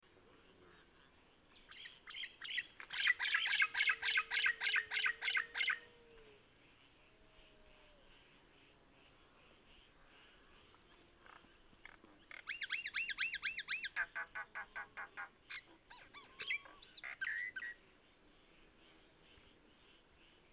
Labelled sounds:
Common Myna (Acridotheres tristis)
- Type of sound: call
- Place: Isalo National Park, Isalo, Madagascar
- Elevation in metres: 800
- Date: 2015-11-03 05:07